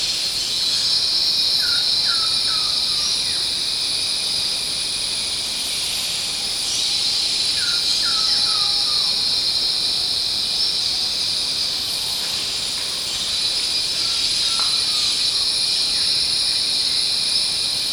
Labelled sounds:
Cinnamon-rumped Trogon (Harpactes orrhophaeus)
- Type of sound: song
- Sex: male
- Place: Ulu Mudah, Kedah (nr Earth Lodge), Malaysia
- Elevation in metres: 120
- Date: 2019-08-21 07:00